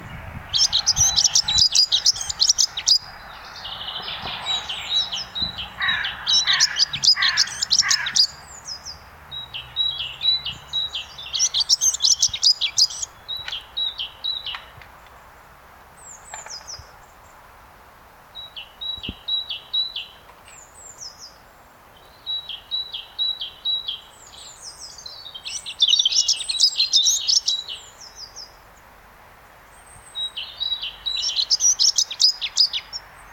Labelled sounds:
Dunnock (Prunella modularis)
- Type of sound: aberrant, song
- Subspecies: modularis
- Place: Arrondissement Antwerpen (near Schilde), Antwerpen, Vlaams Gewest, Belgium
- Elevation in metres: 10
- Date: 2023-02-26 11:30
- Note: Singing in the top of a (small tree) in a garden. I stayed for several minutes and it kept singing this seemingly underdeveloped song